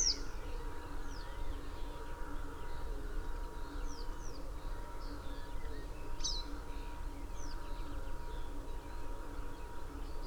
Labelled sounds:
Western Yellow Wagtail (Motacilla flava)
- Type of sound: call